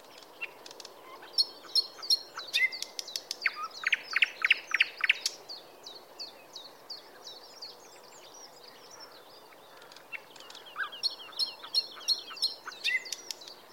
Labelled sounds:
Thrush Nightingale (Luscinia luscinia)
- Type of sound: song